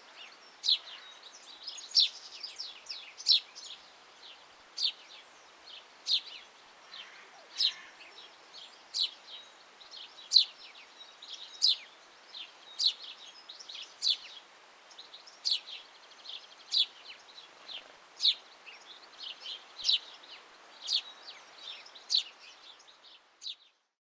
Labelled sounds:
Eurasian Tree Sparrow (Passer montanus)
- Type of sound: call